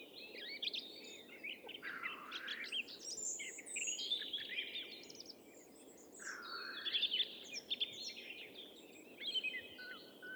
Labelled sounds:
Black Grouse (Lyrurus tetrix)
- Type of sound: lekking